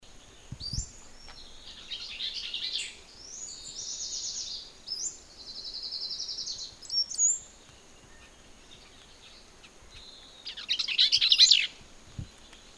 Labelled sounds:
Pacific-slope Flycatcher (Empidonax difficilis)
- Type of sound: call
- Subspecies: difficilis
- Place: San Bernardino National Wildlife Refuge, Cochise County, Arizona, United States
- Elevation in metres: 1100
- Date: 2009-05-21 08:29
- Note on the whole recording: male position note, given about 7x, and female position note 5x, presumably by the male (that's OK); this is a migrant, and I am trying to document migration records of "Western" Flycatcher to species